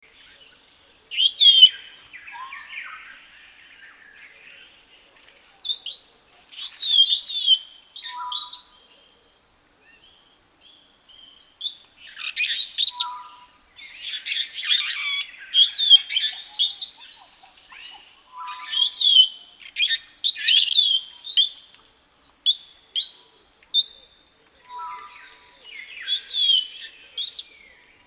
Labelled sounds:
Yellow-fronted Parrot (Poicephalus flavifrons)
- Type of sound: call
- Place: Wondo Genet, Ethiopia
- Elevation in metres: 1900
- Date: 2014-12-30 07:30
- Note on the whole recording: natural vocalization; calls from a small flock of birds perched near the top of an emergent dead tree in tall humid forest. Towards the end of the cut another small flock flies in, calling